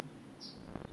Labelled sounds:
Yellowhammer (Emberiza citrinella)
- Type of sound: call
- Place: Saint-Gènes-Champespe, Puy-de-Dôme, Auvergne-Rhône-Alpes, France
- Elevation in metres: 1000
- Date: 2019-04-21 08:00